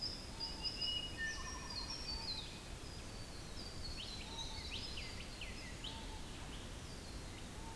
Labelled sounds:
Grey Shrikethrush (Colluricincla harmonica)
- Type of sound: song
- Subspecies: harmonica
- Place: Gympie National Park, Queensland, Australia
- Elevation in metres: 190
- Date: 2015-09-05 06:28
- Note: Spotted Gum community. From set acoustic monitors. Bird song is a series of horizontal warbles from 3 kHz down to 1 kHz between 0.4s and 2s